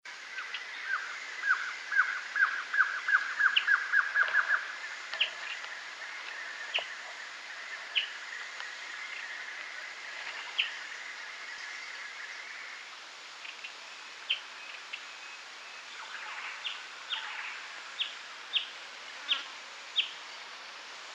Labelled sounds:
Guianan Tyrannulet (Zimmerius acer)
- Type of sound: call
- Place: Rio Itaueiras, Estreito, Maranhão, Brazil
- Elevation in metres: 150
- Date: 2004-05-06 10:30
- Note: DCB 475-5